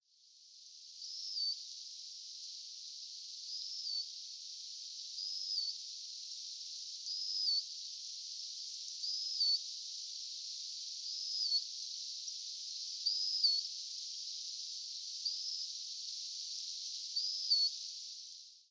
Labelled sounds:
Band-winged Nightjar (Systellura longirostris)
- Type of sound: song
- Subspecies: atripunctata
- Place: Putre, Chile
- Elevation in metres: 3500
- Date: 2019-08-04 16:00